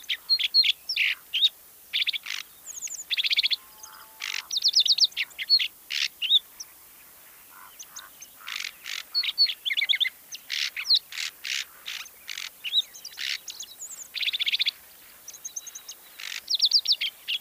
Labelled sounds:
Lark Sparrow (Chondestes grammacus)